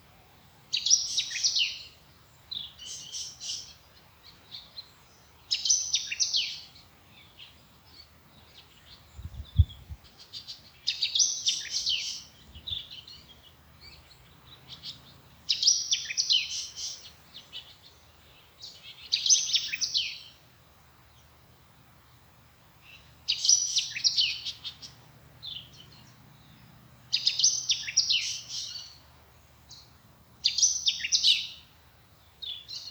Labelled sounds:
Lemon-bellied Flyrobin (Microeca flavigaster)
- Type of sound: song